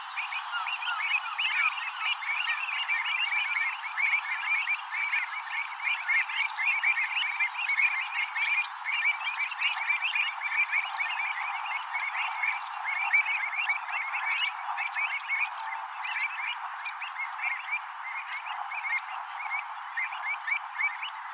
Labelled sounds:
Pied Avocet (Recurvirostra avosetta)
- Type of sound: flight call
- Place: Guérande, Loire-Atlantique, Pays de la Loire, France
- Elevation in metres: 0
- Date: 2018-02-12 14:53